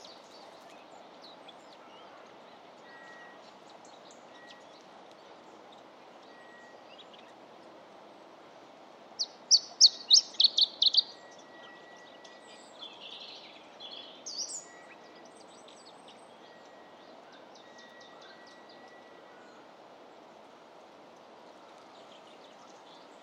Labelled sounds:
Iberian Chiffchaff (Phylloscopus ibericus)
- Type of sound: subsong